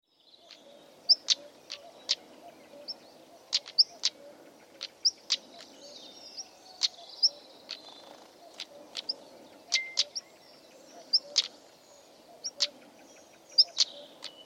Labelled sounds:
European Stonechat (Saxicola rubicola)
- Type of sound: call
- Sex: female, male
- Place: Alto das Rabadeiras, Forcarei, Galicia, Spain
- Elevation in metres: 700
- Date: 2022-05-01 12:30
- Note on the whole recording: Male and female chatting on the gorses